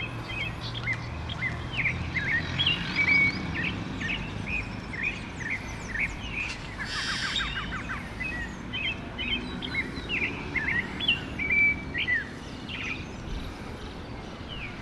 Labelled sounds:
Clay-colored Thrush (Turdus grayi)
- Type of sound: song